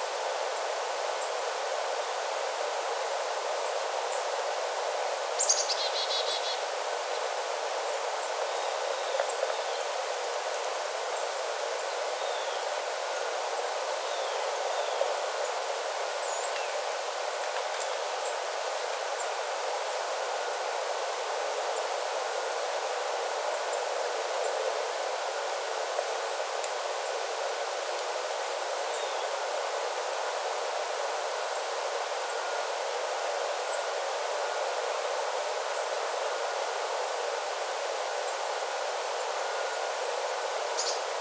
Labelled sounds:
Carolina Chickadee (Poecile carolinensis)
- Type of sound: alarm call